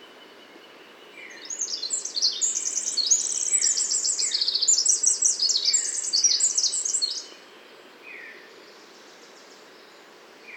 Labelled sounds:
Pacific Wren (Troglodytes pacificus)
- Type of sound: song